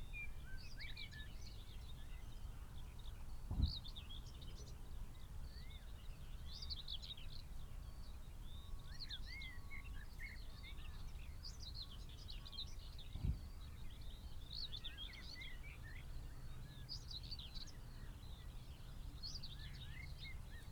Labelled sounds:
Common Whitethroat (Curruca communis)
- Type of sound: song